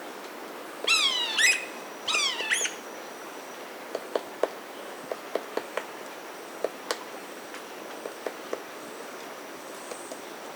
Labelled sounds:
Stripe-cheeked Woodpecker (Piculus callopterus)
- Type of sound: call
- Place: Garduk Lodge, Guna Yala Comarca, Panama
- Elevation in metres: 420
- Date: 2019-02-05 11:30